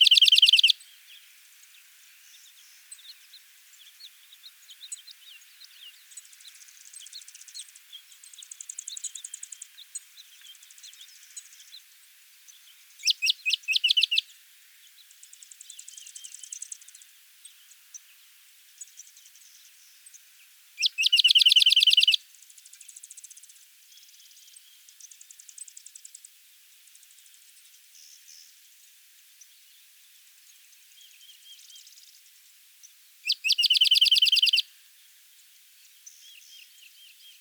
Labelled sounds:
Canyon Towhee (Melozone fusca)
- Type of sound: song